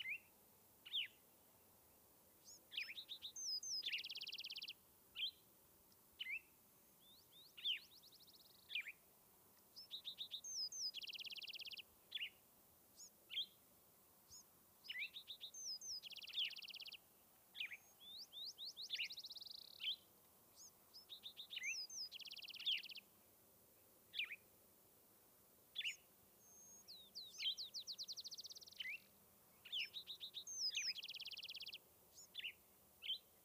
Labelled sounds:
Grey Vireo (Vireo vicinior)
- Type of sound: song